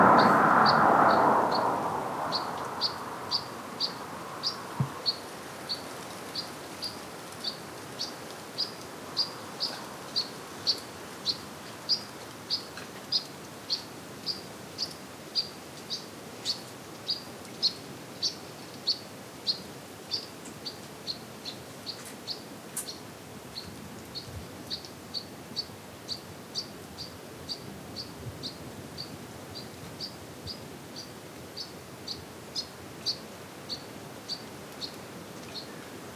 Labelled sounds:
European Pied Flycatcher (Ficedula hypoleuca)
- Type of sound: call
- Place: Cachopo, Tavira, Faro, Portugal
- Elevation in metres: 380
- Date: 2019-09-06 17:45